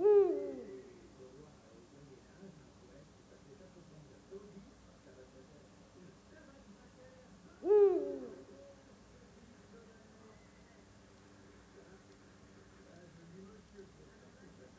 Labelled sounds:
Eurasian Eagle-Owl (Bubo bubo)
- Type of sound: song